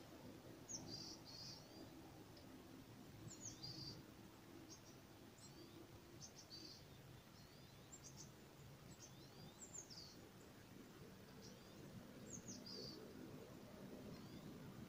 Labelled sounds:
Boreal Chickadee (Poecile hudsonicus)
- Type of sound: call
- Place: Kincaid Park, Anchorage, Alaska, United States
- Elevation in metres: 70
- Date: 2017-08-09 09:00